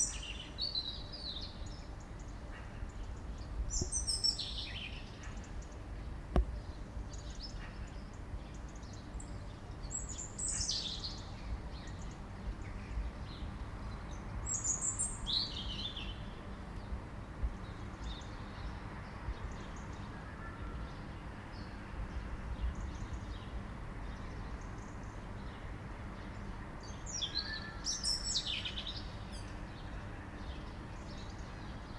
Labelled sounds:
European Robin (Erithacus rubecula)
- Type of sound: song